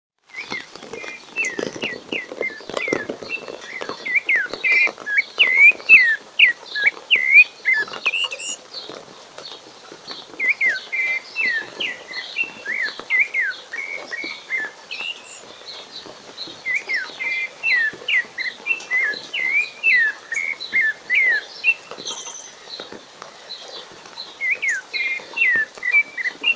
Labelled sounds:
Rufous-bellied Thrush (Turdus rufiventris)
- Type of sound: song
- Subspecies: rufiventris
- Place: Pelotas, Pelotas, Rio Grande do Sul, Brazil
- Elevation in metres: 0
- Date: 2015-10-08 06:00